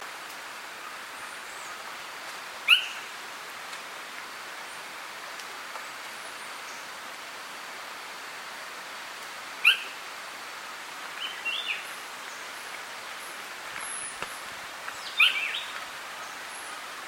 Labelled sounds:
Long-tailed Tapaculo (Scytalopus micropterus)
- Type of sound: call
- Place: Sector La Zarza, Cordillera del Cóndor (Zamora Chinchipe), Ecuador
- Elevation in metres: 1530
- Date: 2015-05-09 07:30
- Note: In big subtropical forest